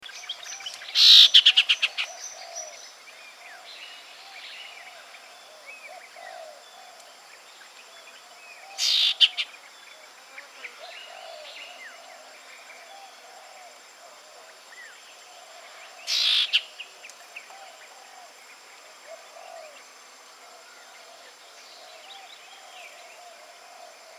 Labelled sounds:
Common Iora (Aegithina tiphia)
- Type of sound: call
- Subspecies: scapularis
- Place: Belimbingsari, Bali Barat NP, Kabupaten Jembrana, Bali, Indonesia
- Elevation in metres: 120
- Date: 2017-08-24 09:02